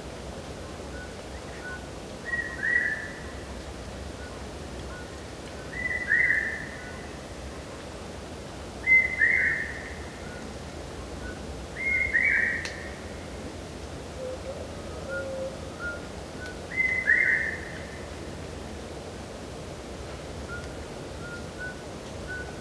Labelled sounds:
Large Hawk-Cuckoo (Hierococcyx sparverioides)
- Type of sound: song